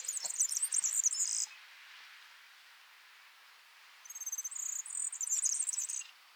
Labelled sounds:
European Serin (Serinus serinus)
- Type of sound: song
- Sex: male
- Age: adult
- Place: Nowy Sącz, Nowy Sącz, Małopolskie, Poland
- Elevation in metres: 300
- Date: 2021-06-09 14:00